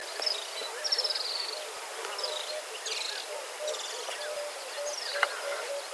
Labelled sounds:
Little Swift (Apus affinis)
- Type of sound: call, song
- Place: Lake Chala, Tanzania
- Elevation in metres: 950
- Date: 2011-11-26 08:00